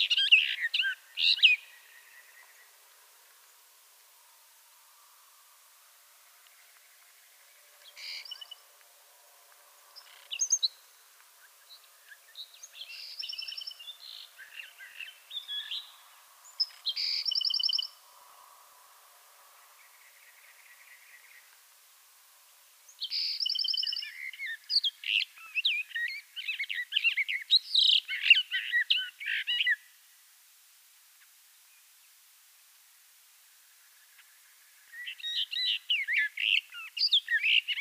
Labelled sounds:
Grey Thrasher (Toxostoma cinereum)
- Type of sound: song